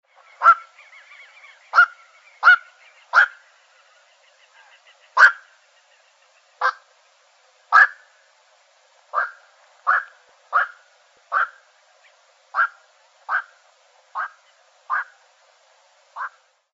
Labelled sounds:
Black-crowned Night Heron (Nycticorax nycticorax)
- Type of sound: call
- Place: Saladillo, Buenos Aires, Argentina